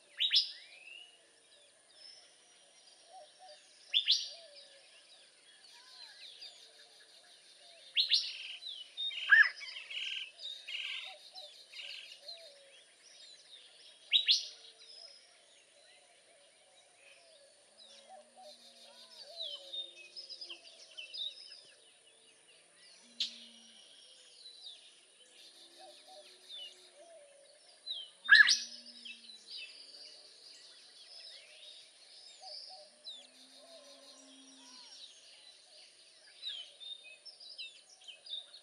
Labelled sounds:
Elegant Quail (Callipepla douglasii)